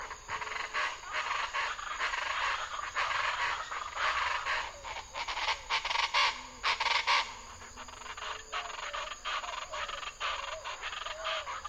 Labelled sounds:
West Mexican Chachalaca (Ortalis poliocephala)
- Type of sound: song
- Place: San Pedro La Junta, Puebla, Mexico
- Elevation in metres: 1100
- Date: 2016-07-14 19:00